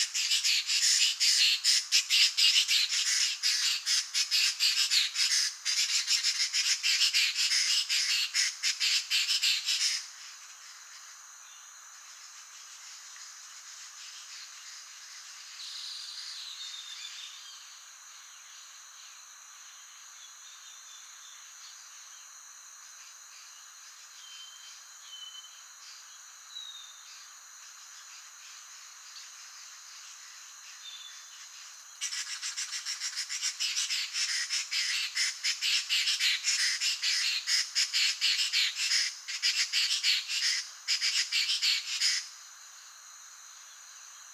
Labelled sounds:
Band-backed Wren (Campylorhynchus zonatus)